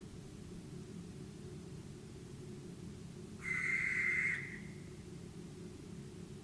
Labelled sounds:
Western Barn Owl (Tyto alba)
- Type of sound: call, nocturnal flight call
- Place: Great Britain (near Roughton), Norfolk, England, United Kingdom
- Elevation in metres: 40
- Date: 2020-04-04 04:30